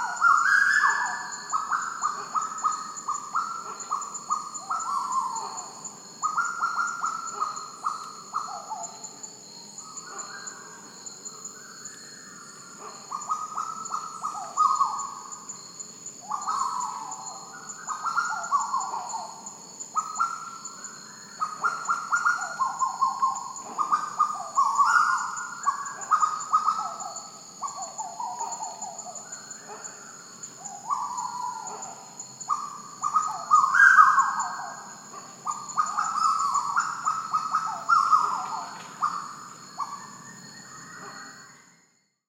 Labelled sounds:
Black-billed Koel (Eudynamys melanorhynchus)
- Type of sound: call